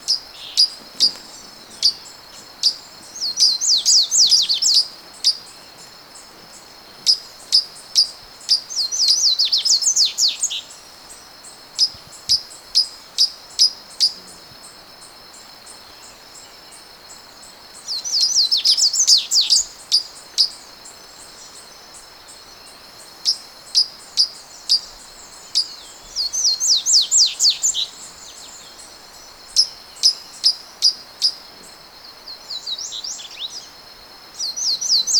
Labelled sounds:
Brown Violetear (Colibri delphinae)
- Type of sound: song